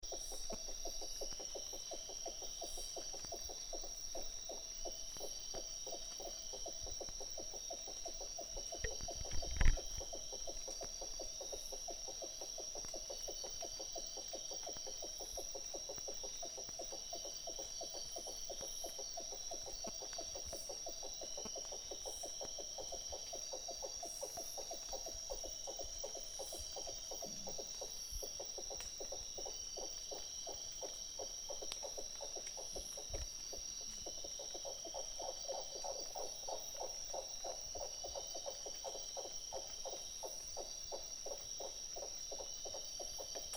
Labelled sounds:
Sumba Boobook (Ninox rudolfi)
- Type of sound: song
- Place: East Nusa Tenggara, Indonesia
- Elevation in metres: 550
- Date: 2013-02-21 03:30